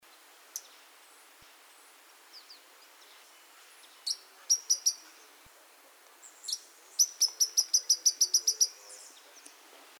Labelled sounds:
Yellow-lored Tody-Flycatcher (Todirostrum poliocephalum)
- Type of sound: call
- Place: Hotel Donati, Itatiaia NP, Rio de Janeiro state, Brazil
- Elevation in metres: 950
- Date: 2006-11-16 08:00